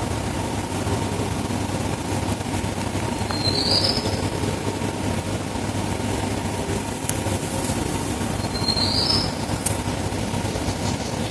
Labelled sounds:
Black Redstart (Phoenicurus ochruros)
- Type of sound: song